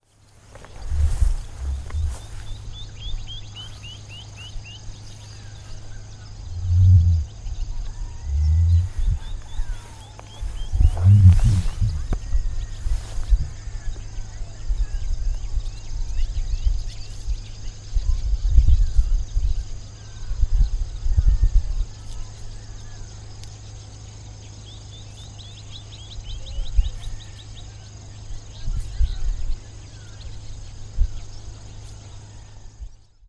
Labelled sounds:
Red-faced Cisticola (Cisticola erythrops)
- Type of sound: song
- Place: Kolwezi, Katanga, Congo (Democratic Republic)
- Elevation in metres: 1300
- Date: 2017-10-14 08:30
- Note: Habitat mambo scrub